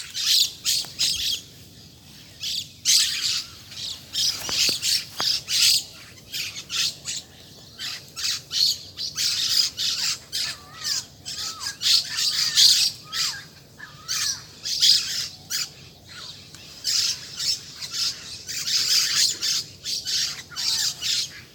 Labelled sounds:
Varied Lorikeet (Psitteuteles versicolor)
- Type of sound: call
- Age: adult
- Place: Leanyer, City of Darwin, Northern Territory, Australia
- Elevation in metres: 10
- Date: 2022-10-16 07:18
- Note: vocalisations of foraging birds